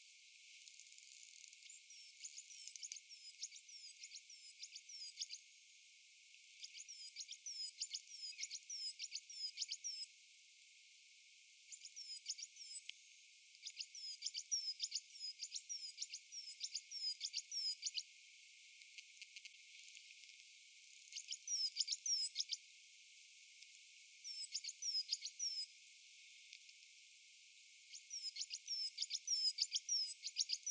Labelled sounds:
Great Tit (Parus major)
- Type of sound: song